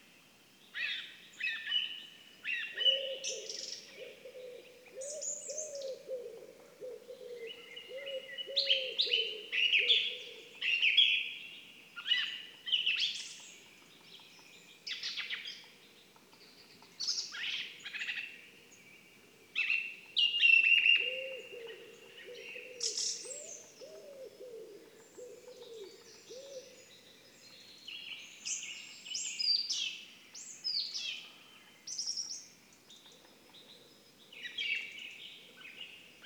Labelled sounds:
Song Thrush (Turdus philomelos)
- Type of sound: song